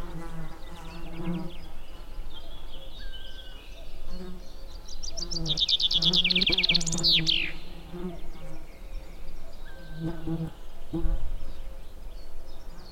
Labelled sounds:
Common Chaffinch (Fringilla coelebs)
- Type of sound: song